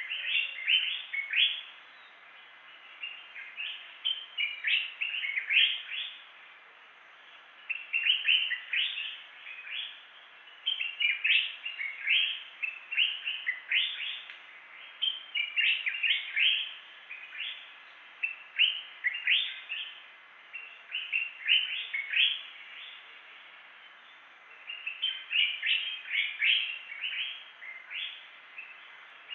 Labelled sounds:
Common Bulbul (Pycnonotus barbatus)
- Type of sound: song